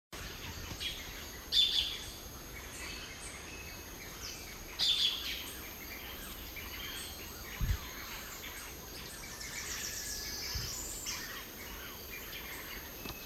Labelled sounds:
Zeledon's Antbird (Percnostola zeledoni)
- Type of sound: call, duet
- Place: Pichincha: Reserva Natural Kapari, San Miguel de los Bancos, Ecuador
- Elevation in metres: 950
- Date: 2021-06-01 09:50